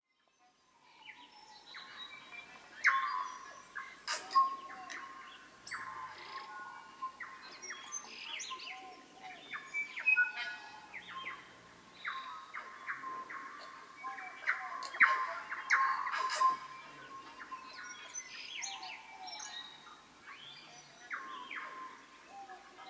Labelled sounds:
Tui (Prosthemadera novaeseelandiae)
- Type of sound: dawn song
- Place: Blue Lakes Holiday Park, Rotorua District, Bay of Plenty, New Zealand
- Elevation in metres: 440
- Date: 2021-01-16 05:00